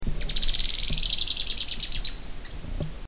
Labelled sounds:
Greenish Tyrannulet (Phyllomyias virescens)
- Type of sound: song
- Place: Gleba maior Reserva Biológica Estadual do Sassafrás, Doutor Pedrinho, Santa Catarina, Brazil
- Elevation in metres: 920
- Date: 2008-08-16